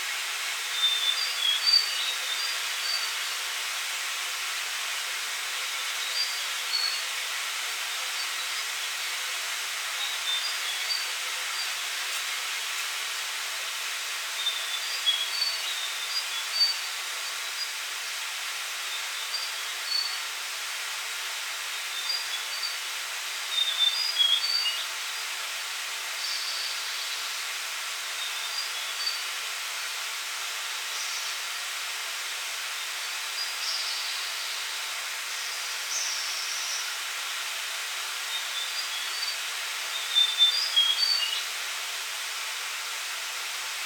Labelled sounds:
David's Fulvetta (Alcippe davidi)
- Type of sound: song
- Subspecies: schaefferi
- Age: adult
- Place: 盘王谷酒店(Panwonggu Hotel), Ginsiu, Laibin, Guangxi, China
- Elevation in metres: 800
- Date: 2022-07-27 05:54
- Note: Zoom F1+sgh6 recorded A bad recording of the tipical song of the species. The true identity of the ex-Grey-cheeked Fulvettas in the Taiyao(Dayao)mountains area, Ginsiu(Jinxiu), Guangxi(广西金秀大瑶山地区原灰眶雀鹛的准确物种) is under discussion. I temporarily place them under David's fulvetta(Alcippe davidi), with support of the range map of XC, but I still cannot rule out the possibility of them being Huet's fulvetta (which is suggested by JJSUN).I read a few articles online with no persuasive answer. Please tell me if you do have a view/answer to the problem! Thanks!